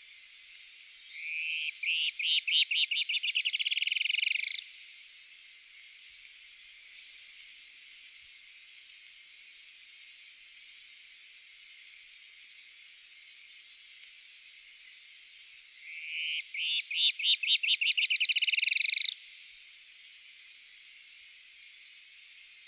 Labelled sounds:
Junin Canastero (Asthenes virgata)
- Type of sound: song